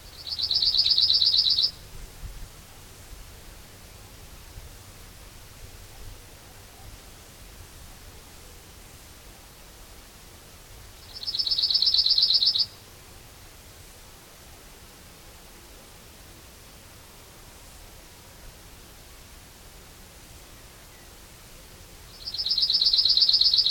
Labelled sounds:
Cirl Bunting (Emberiza cirlus)
- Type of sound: song